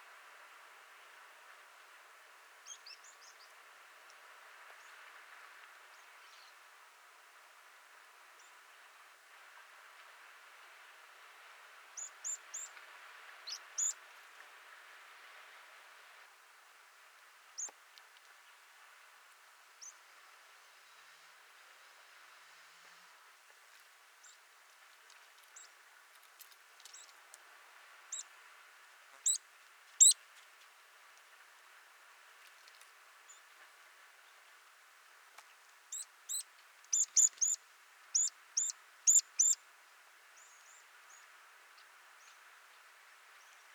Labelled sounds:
European Rock Pipit (Anthus petrosus)